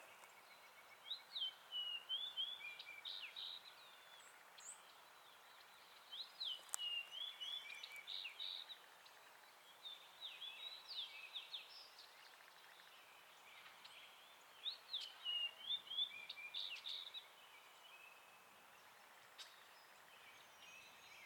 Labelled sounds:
Red Fox Sparrow (Passerella iliaca)
- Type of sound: call, song
- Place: Pittsburgh, Allegheny County, Pennsylvania, United States
- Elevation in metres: 260
- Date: 2020-03-29 08:30